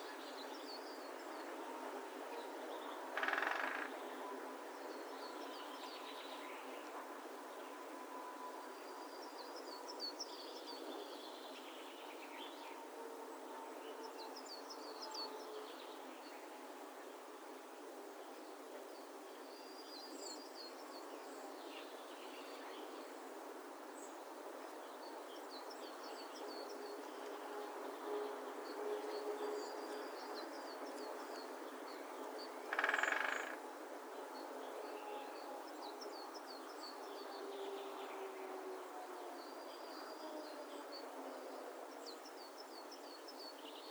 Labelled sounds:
Lesser Spotted Woodpecker (Dryobates minor)
- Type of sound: drumming